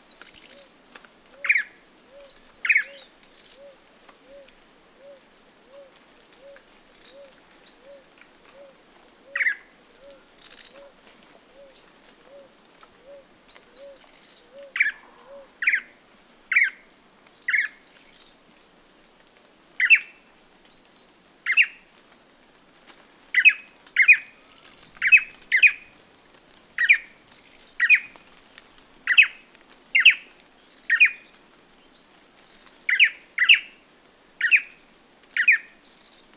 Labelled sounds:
Long-billed Wren (Cantorchilus longirostris)
- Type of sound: call